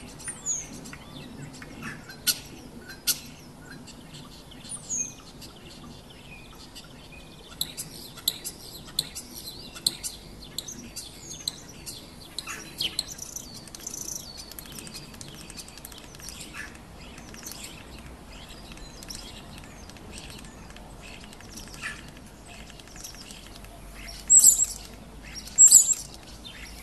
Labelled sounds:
Common Starling (Sturnus vulgaris)